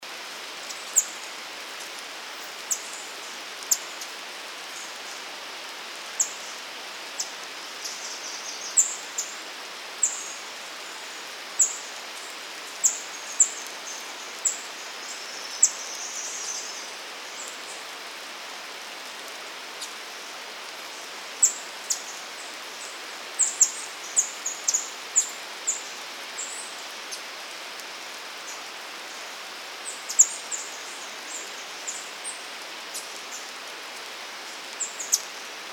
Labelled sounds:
Blue-browed Tanager (Tangara cyanotis)
- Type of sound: call
- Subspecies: lutleyi
- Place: Old Loja-Zamora road, Zamora-Chinchipe, Ecuador
- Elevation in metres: 1500
- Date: 2009-02-22 10:05